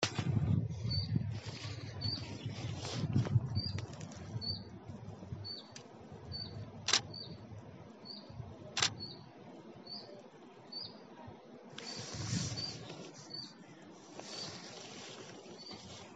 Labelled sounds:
Common Chiffchaff (Phylloscopus collybita)
- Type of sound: call
- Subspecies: brevirostris
- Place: İstanbul, Beşiktaş, İstanbul, Turkey
- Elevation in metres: 30
- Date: 2022-01-03 13:00